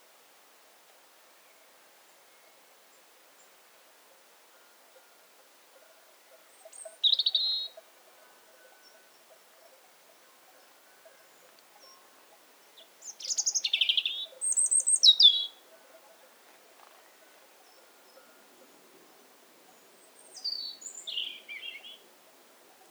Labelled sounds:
European Robin (Erithacus rubecula)
- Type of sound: song